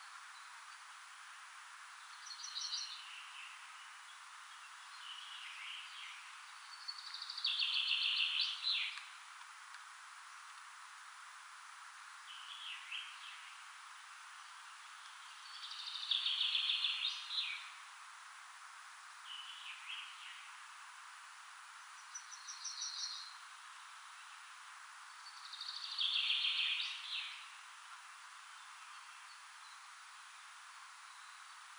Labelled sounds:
Common Chaffinch (Fringilla coelebs)
- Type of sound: song